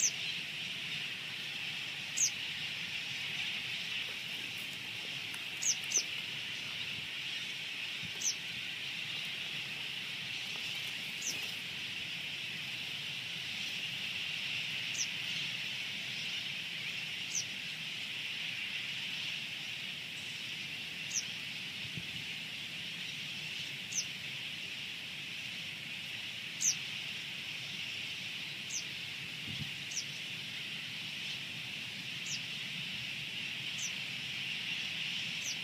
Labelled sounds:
Eastern Yellow Wagtail (Motacilla tschutschensis)